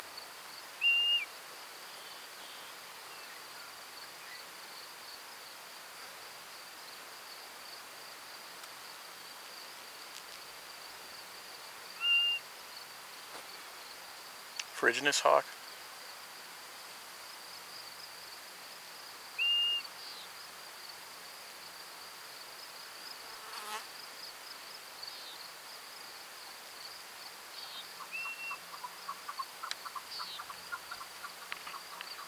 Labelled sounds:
Ferruginous Hawk (Buteo regalis)
- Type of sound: call
- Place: Big Butter Creek Lane, Morrow County, Oregon, United States
- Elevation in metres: 440
- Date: 2022-06-15 14:57